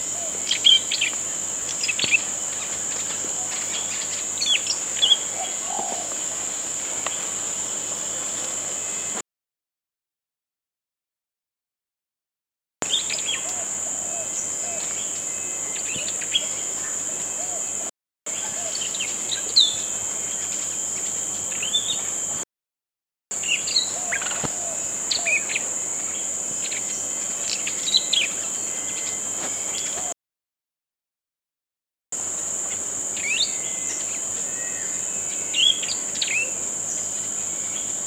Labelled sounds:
Ashy Tailorbird (Orthotomus ruficeps)
- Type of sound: sub-song
- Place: Kranji Marshes, Singapore
- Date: 2021-08-29 10:08